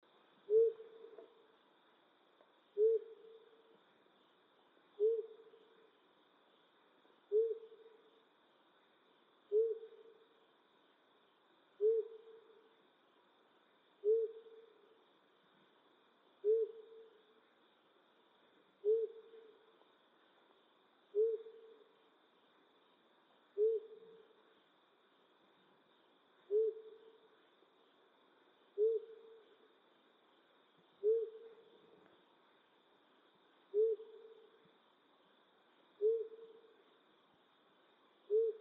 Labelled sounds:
Flammulated Owl (Psiloscops flammeolus)
- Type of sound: song
- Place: Rucker Canyon, Chiricahua Mountains, United States
- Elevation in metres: 1800
- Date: 2015-05-30 20:37
- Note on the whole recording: I diverted in the middle to get a bit of the Montezuma Quail that was calling on a moonlit night (moon now up, about three days short of full; moon not up when this species first recorded tonight); 6th recording of pair No 2